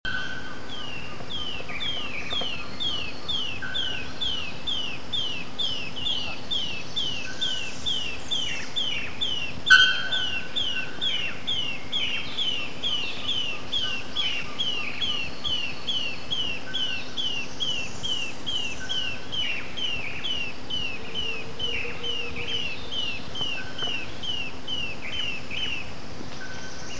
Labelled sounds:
Crescent-chested Puffbird (Malacoptila striata)
- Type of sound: song
- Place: Trail to Lageado, Parque Estadual Intervales, SP, Brazil